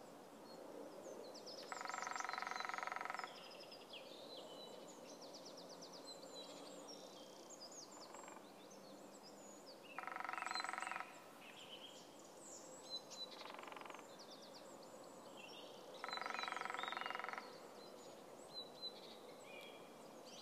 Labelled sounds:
Lesser Spotted Woodpecker (Dryobates minor)